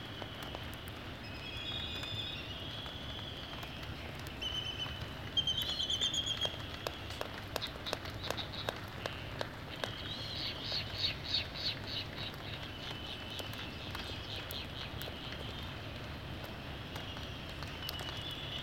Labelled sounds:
Laysan Albatross (Phoebastria immutabilis)
- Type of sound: bill clappering